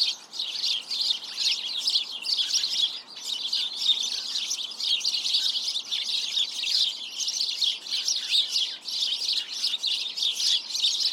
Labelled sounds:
House Sparrow (Passer domesticus)